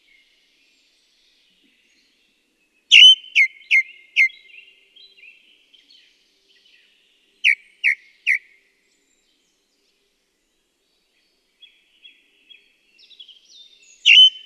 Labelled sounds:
Ring Ouzel (Turdus torquatus)
- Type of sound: song